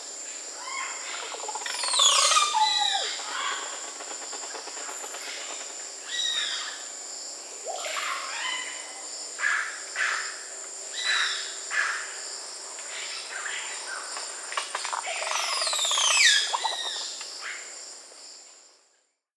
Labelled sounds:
Crested Oropendola (Psarocolius decumanus)
- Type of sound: song
- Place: Reserva Natural Palmarí, Rio Javarí, AM, Brazil
- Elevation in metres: 80
- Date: 2018-09-24 16:00